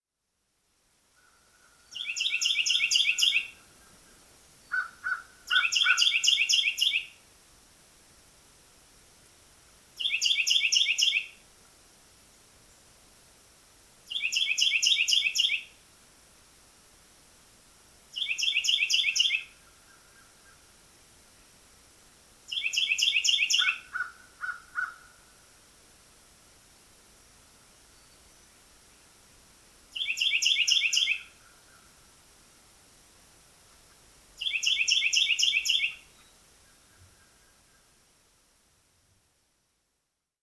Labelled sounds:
Carolina Wren (Thryothorus ludovicianus)
- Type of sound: song
- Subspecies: ludovicianus
- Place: Skidaway Island, Chatham County, GA USA, United States
- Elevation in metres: 0
- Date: 2020-06-14 17:00